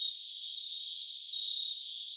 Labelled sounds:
Red Fox Sparrow (Passerella iliaca)
- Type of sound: nocturnal flight call
- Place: Rahway, Union County, New Jersey, United States
- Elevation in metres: 10
- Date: 2021-10-15 00:00